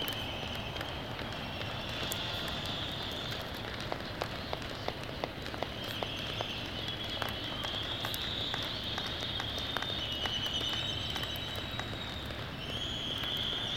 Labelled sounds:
Laysan Albatross (Phoebastria immutabilis)